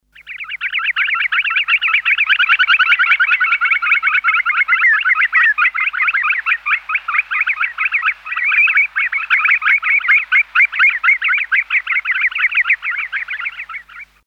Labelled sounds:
Rufous-bellied Seedsnipe (Attagis gayi)
- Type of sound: song
- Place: PN Lauca, I Region, Chile